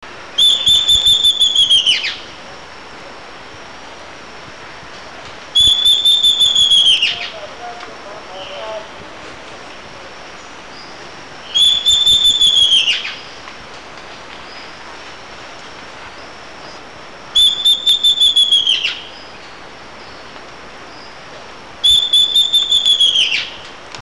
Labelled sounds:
Southern Chestnut-tailed Antbird (Sciaphylax hemimelaena)
- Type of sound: Song
- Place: Rio Blanco - RC Amarakaeri (Madre de Dios), Peru
- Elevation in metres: 450
- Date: 2008-05-02 07:00